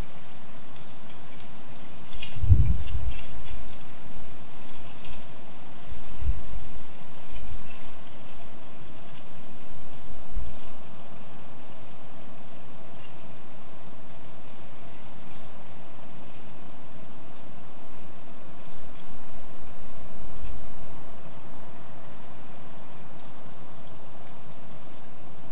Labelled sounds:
Tawny Owl (Strix aluco)